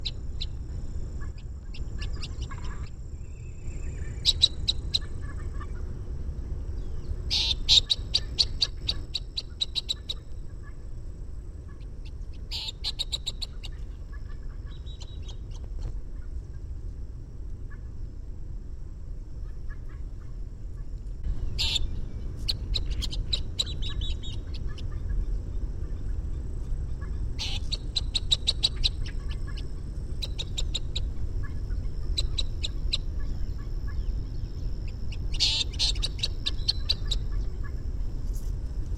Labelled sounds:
Northern Jacana (Jacana spinosa)
- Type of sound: call
- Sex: female
- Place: Minatitlan, refineria de SAnta Alejandrina, Veracruz, Mexico
- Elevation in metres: 40
- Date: 2015-12-07 08:00
- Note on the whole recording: Wildtronics, female calls mainly